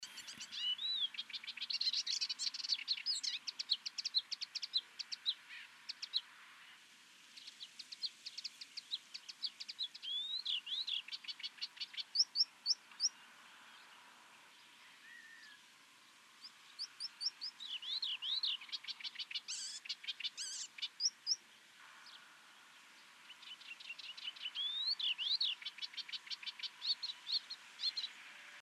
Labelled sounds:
Melodious Warbler (Hippolais polyglotta)
- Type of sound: song
- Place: Gulpen - Wittem, Netherlands
- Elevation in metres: 162
- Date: 2010-06-16 08:00
- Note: Same individual as XC56260